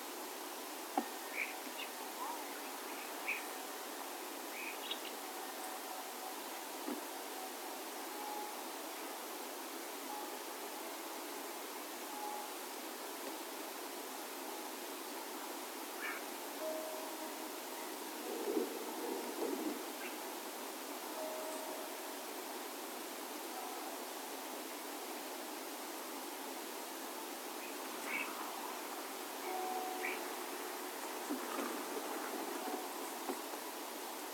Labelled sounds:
Common Starling (Sturnus vulgaris)